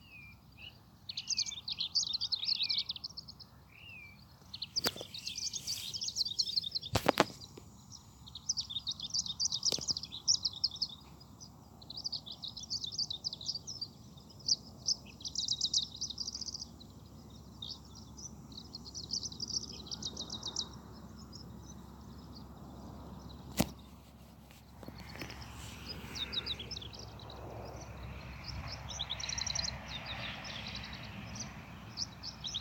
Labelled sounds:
Horsfield's Bush Lark (Mirafra javanica)
- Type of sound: dawn song
- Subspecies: soderbergi
- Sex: male
- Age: adult
- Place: Berrimah, City of Darwin, Northern Territory, Australia
- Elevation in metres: 40
- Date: 2023-10-01 07:59
- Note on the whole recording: appears to incorporate mimicry of House Sparrow (or White-gaped Honeyeater) (e.g., 1:42, 1:47) as well as Rainbow Bee-eater trill (2:06-2:21)